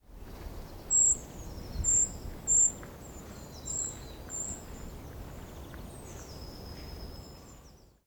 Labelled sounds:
Eurasian Treecreeper (Certhia familiaris)
- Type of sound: call
- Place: Stockholm, Stockholm Municipality, Stockholm County, Sweden
- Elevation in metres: 20
- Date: 2023-02-13 10:30
- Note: Quiet calls from feeding bird